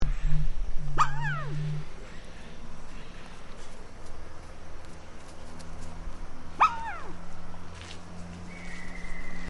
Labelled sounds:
Bare-faced Curassow (Crax fasciolata)
- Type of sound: call
- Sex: female
- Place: Cristalino Jungle Lodge, MT, Brazil
- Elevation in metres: 260
- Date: 2011-09-28 06:13
- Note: At the lodge grounds. Bird strolling by at very close range while male sings nearby